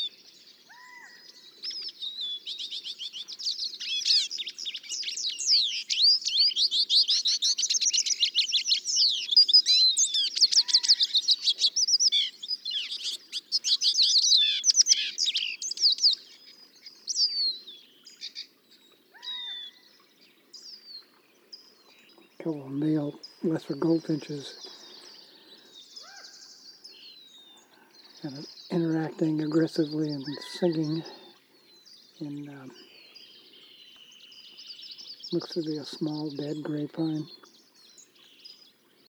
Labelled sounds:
Lesser Goldfinch (Spinus psaltria)